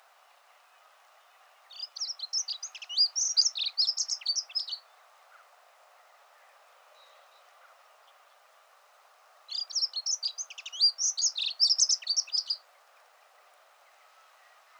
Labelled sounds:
Dunnock (Prunella modularis)
- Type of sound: song
- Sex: male
- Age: adult
- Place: Arrondissement de Bayeux (near Saint-Pierre-du-Mont), Calvados, Normandy, France
- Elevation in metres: 20
- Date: 2024-03-06 13:50